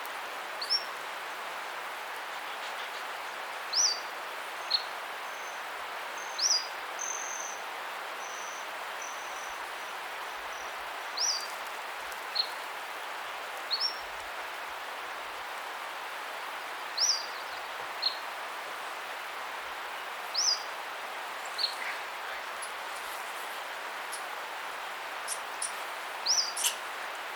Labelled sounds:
Cordilleran Flycatcher (Empidonax occidentalis)
- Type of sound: call, song
- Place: Peaceful Valley - Camp Dick, Colorado, United States
- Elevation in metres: 2800
- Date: 2018-06-07 13:15